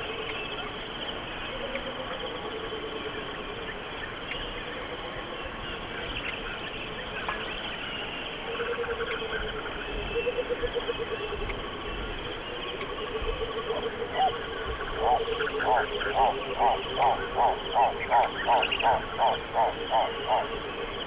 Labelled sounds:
Fischer's Turaco (Tauraco fischeri)
- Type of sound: song